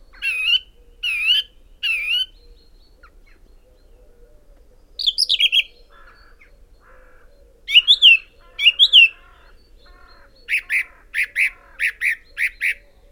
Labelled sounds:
Song Thrush (Turdus philomelos)
- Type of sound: song